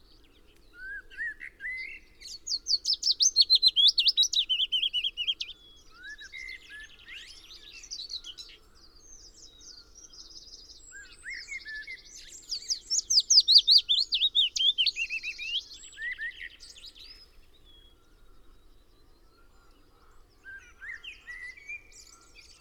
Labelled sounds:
Willow Warbler (Phylloscopus trochilus)
- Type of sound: song
- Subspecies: trochilus
- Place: Ryedale District, (near Helperthorpe), North Yorkshire, England, United Kingdom
- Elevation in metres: 80
- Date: 2019-06-01 04:53